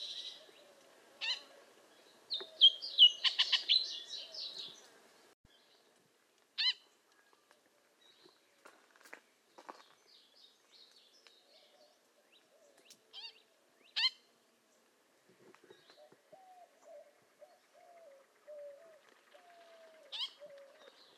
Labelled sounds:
Streak-backed Oriole (Icterus pustulatus)